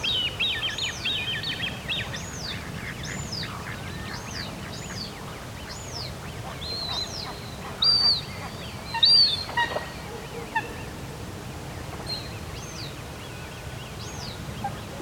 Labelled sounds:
Western Marsh Harrier (Circus aeruginosus)